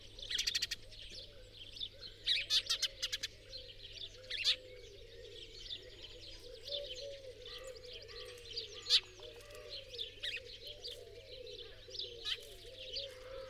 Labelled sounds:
Eurasian Tree Sparrow (Passer montanus)
- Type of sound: call, song
- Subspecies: montanus
- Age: adult
- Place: Ryedale District (near Helperthorpe), North Yorkshire, England, United Kingdom
- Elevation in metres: 80
- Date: 2020-04-12 06:01
- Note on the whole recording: Tree sparrow call ... dpa 4060s in parabolic to MixPre 3 ... not filtered ... background noise